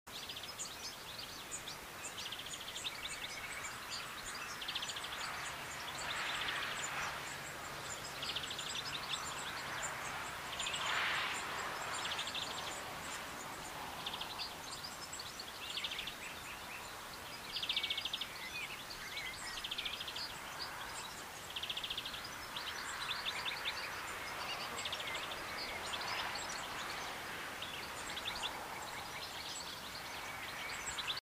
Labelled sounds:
European Goldfinch (Carduelis carduelis)
- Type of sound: begging call
- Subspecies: parva
- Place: charca de las doblas, sanlúcar la mayor, sevilla, andalucía, Spain
- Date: 2015-05-29